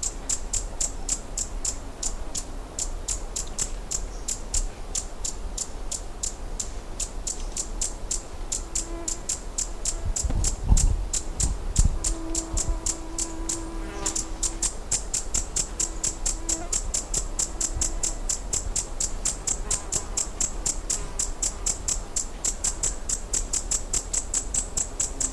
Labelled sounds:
Speckled Hummingbird (Adelomyia melanogenys)
- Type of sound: call